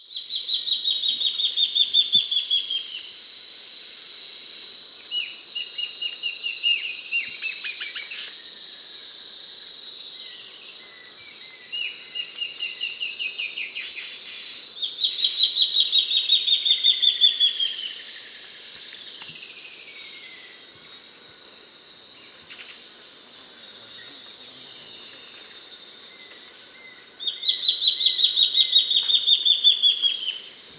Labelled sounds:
Manicore Warbling Antbird (Hypocnemis rondoni)
- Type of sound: song
- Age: adult
- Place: Machadinho d'Oeste, Rondônia, Brazil
- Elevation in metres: 120
- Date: 2023-09-23 07:00